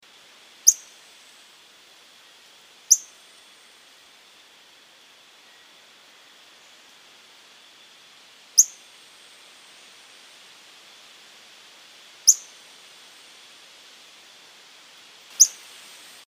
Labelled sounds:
White-tailed Sabrewing (Campylopterus ensipennis)
- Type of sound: call
- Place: Cerro Humo, Sucre, Venezuela
- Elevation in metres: 950
- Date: 2009-03-13